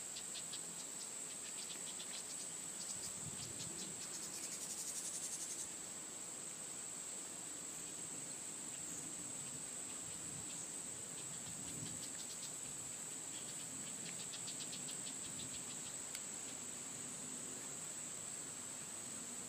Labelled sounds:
House Wren (Troglodytes aedon)